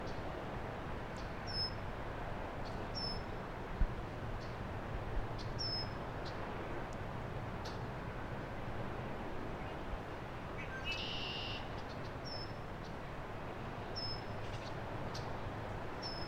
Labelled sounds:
Red-winged Blackbird (Agelaius phoeniceus)
- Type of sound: call, song
- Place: Croton Point Park, Croton-on-Hudson, Westchester County, New York, United States
- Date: 2016-04-30 18:30